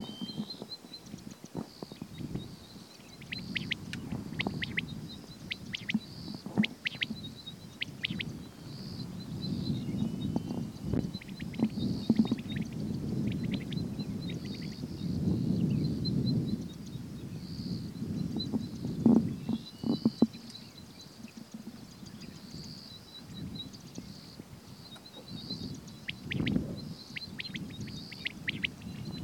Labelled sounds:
Common Quail (Coturnix coturnix)
- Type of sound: call, flight call
- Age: adult
- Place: Verlaat farm, south of BFN, Bloemfontein, Free State, South Africa
- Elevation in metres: 1400
- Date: 2022-12-26 09:30